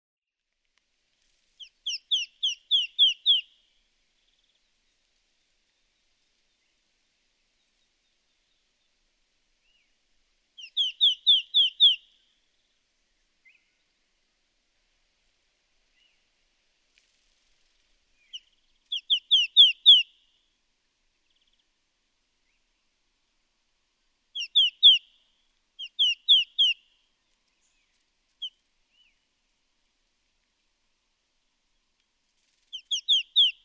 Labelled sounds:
Black-headed Honeyeater (Melithreptus affinis)
- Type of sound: call
- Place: Missionary Road, North Bruny, Tasmania, Australia
- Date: 2023-10-30 12:00